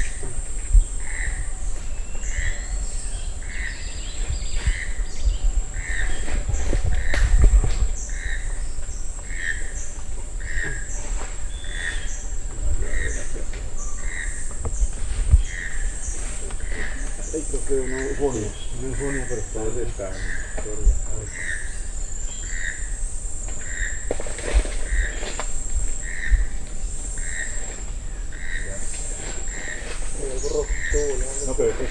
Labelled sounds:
Choco Toucan (Ramphastos brevis)
- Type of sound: song